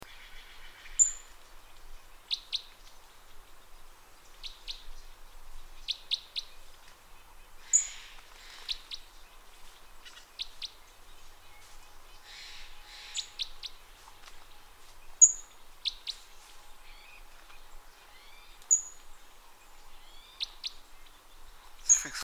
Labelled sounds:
Pacific-slope Flycatcher (Empidonax difficilis)
- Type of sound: call
- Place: Rocky Point Bird Observatory, Metchosin, Vancouver Island, BC, Canada
- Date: 2012-09-24 08:28